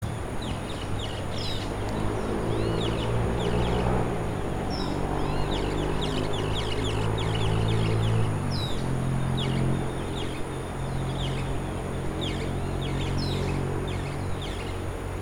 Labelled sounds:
Boat-billed Flycatcher (Megarynchus pitangua)
- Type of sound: call
- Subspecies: mexicanus
- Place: Sámara, Provincia de Guanacaste, Costa Rica
- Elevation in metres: 10
- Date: 2017-01-18 17:30